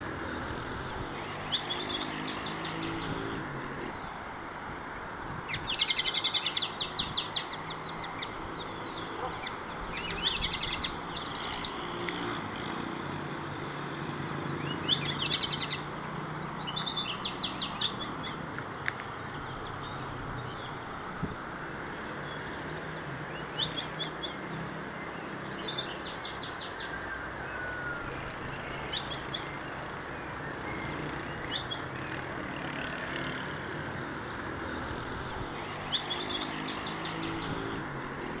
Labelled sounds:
Carib Grackle (Quiscalus lugubris)
- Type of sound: song
- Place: Timotes, Miranda, Mérida, Venezuela
- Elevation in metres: 2100
- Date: 2011-03-13 07:00